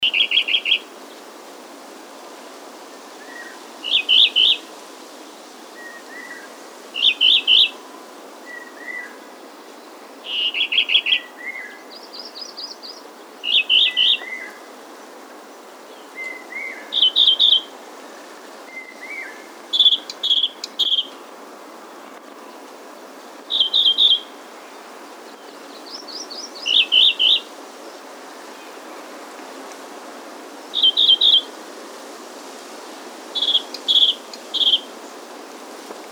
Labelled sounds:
Firethroat (Calliope pectardens)
- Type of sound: song
- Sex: male
- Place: Erlangshan, Sichuan, China
- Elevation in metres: 2740
- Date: 2014-06-02 18:18